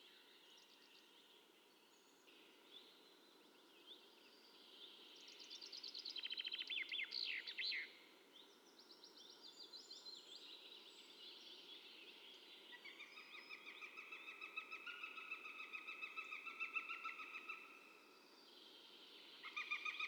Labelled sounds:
Northern Goshawk (Accipiter gentilis)
- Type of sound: call